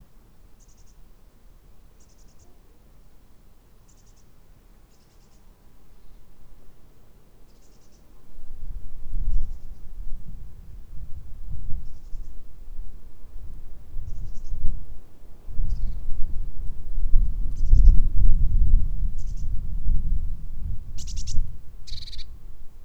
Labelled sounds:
Eurasian Blue Tit (Cyanistes caeruleus)
- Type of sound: call
- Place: Mioto, Portugal
- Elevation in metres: 170
- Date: 2022-09-27 13:45